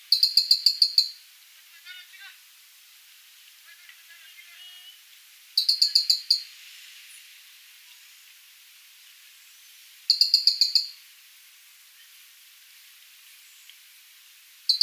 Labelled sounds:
Subdesert Brush Warbler (Nesillas lantzii)
- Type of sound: call